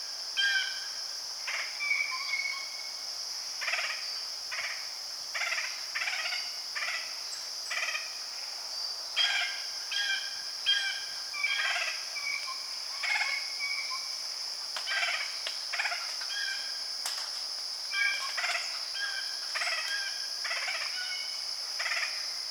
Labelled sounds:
Red-headed Woodpecker (Melanerpes erythrocephalus)
- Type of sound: call